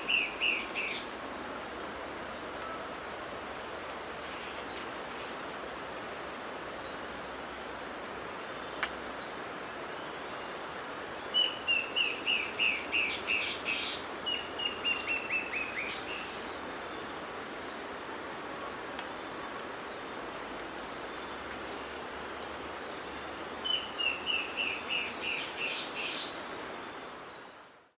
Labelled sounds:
Peruvian Warbling Antbird (Hypocnemis peruviana)
- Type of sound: song